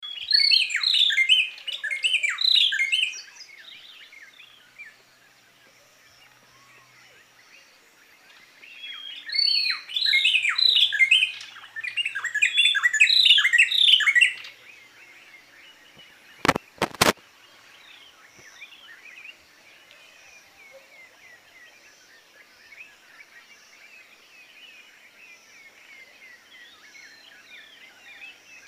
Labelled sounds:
White-browed Robin-Chat (Cossypha heuglini)
- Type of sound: duet, song
- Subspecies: heuglini
- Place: Uganda Hoima Kontiki Hotel, Hoima, Bunyoro District, Uganda
- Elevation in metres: 1124
- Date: 2010-06-22 6:29